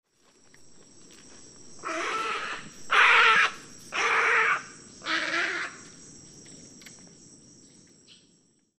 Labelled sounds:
Pacific Reef Heron (Egretta sacra)
- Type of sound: alarm call
- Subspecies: sacra
- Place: Caqalai Island, Fiji
- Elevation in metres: 0
- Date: 2012-06-08 17:34
- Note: Bird flying out of the top of a coconut palm in reaction to me stumbling around underneath.Recording equipment: Telinga Pro 7 stereo dat mic, sound devices 702